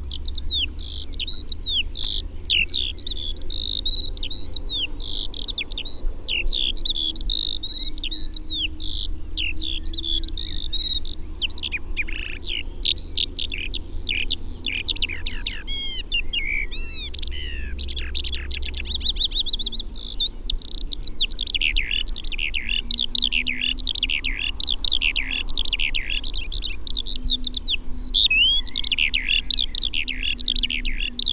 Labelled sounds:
Eurasian Skylark (Alauda arvensis)
- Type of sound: song